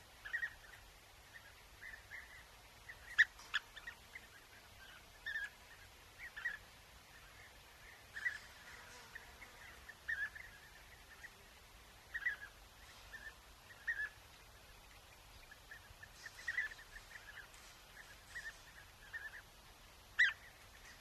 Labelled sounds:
European Bee-eater (Merops apiaster)